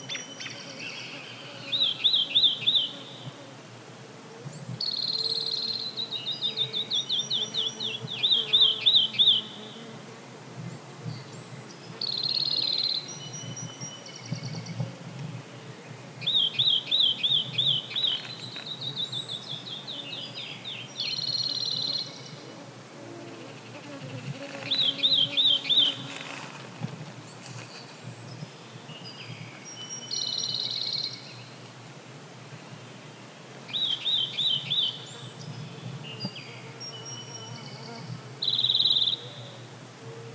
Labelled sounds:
Rock Wren (Salpinctes obsoletus)
- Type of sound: song